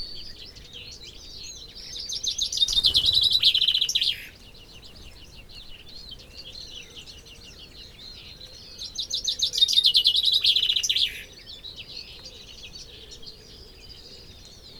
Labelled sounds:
Common Chaffinch (Fringilla coelebs)
- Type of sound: song